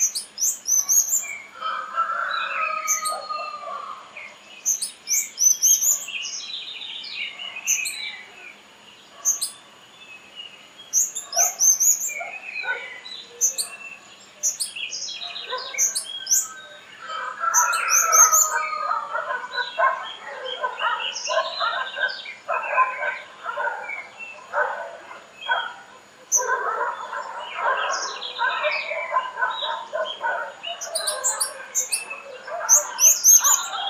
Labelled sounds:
Crowned Slaty Flycatcher (Griseotyrannus aurantioatrocristatus)
- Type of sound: song